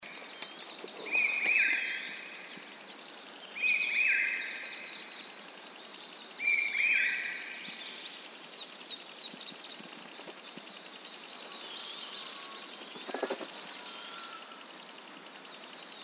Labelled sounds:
Hodgson's Treecreeper (Certhia hodgsoni)
- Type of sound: call, song
- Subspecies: khamensis
- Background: Large Hawk-Cuckoo (Hierococcyx sparverioides)
- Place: Wawu Shan (summit), Sichuan, China
- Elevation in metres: 2700
- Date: 2006-05-04 06:30
- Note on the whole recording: Response to playback of XC20248